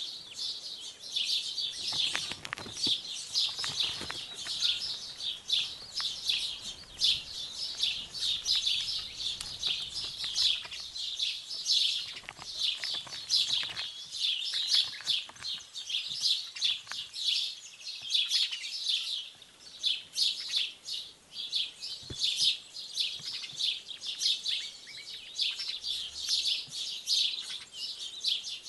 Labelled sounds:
House Sparrow (Passer domesticus)